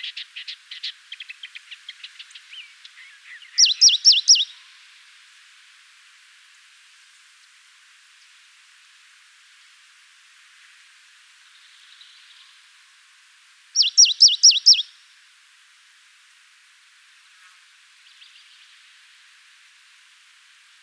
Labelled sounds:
Dusky Warbler (Phylloscopus fuscatus)
- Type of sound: song